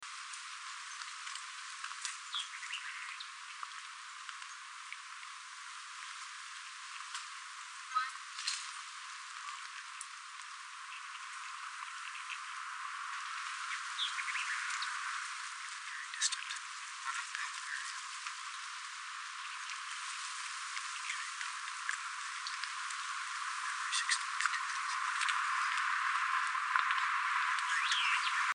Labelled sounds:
Thick-billed Vireo (Vireo crassirostris)
- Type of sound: song
- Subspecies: cubensis
- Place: Cayo Romano, Camaguey, Cuba
- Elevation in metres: 5
- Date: 2011-02-16 09:17
- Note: Distant and soft